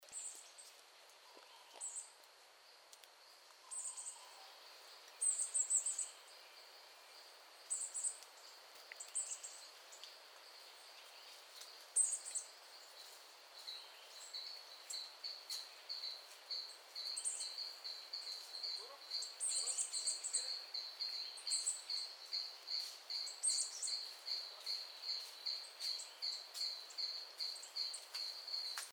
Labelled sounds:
Spectacled Tetraka (Xanthomixis zosterops)
- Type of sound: begging call
- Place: Ranomafana trail, Ranomafana NP, Fianarantsoa Prov., Madagascar
- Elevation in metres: 900
- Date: 2008-11-17 09:15
- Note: Young begging from adults